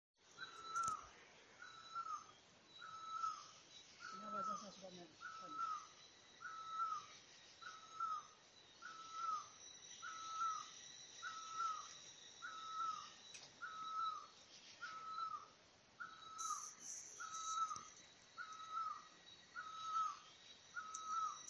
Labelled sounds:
Great Barbet (Psilopogon virens)
- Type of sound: song
- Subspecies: virens
- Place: 天目山, China
- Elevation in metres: 440
- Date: 2018-07-05 09:30